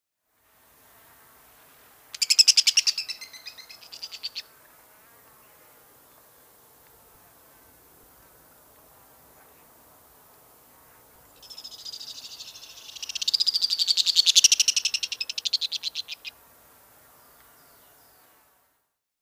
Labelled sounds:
White-throated Swift (Aeronautes saxatalis)
- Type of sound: flight call
- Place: Kwaamii Point, near Mt. Laguna, San Diego County, California, United States
- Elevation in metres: 1700
- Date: 2020-04-29 09:07